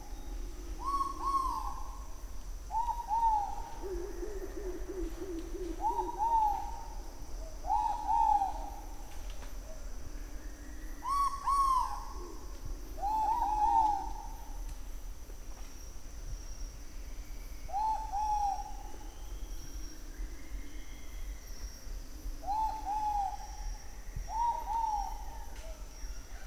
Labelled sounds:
Ivory-breasted Pitta (Pitta maxima)
- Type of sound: call
- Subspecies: morotaiensis
- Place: Morotai Island, Morotai Island Regency, North Maluku, Indonesia
- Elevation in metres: 200
- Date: 2019-09-09 06:00
- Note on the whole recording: Distance estimation 28 m, bird perch on tree (height 15 m). 4 individual detected in three different directions